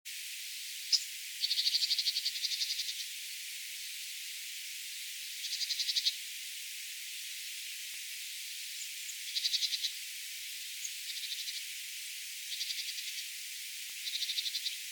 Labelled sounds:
Great Tit (Parus major)
- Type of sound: alarm call
- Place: Augsburg, Siebentischwald, Siebenbrunner Quellflur, Germany
- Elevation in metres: 500
- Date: 2012-12-06 08:00